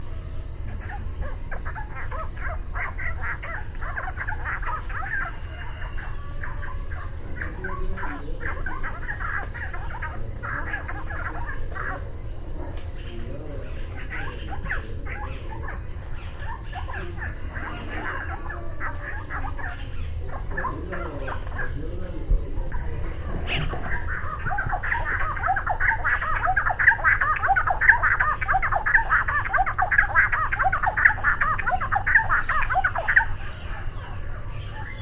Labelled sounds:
Giant Wren (Campylorhynchus chiapensis)
- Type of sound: song
- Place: Salto de Agua, Pijijiapan, Chiapas, Mexico
- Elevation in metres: 10
- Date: 2017-09-03 08:30
- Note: wildtronics mono amplified DR 05 human voice in background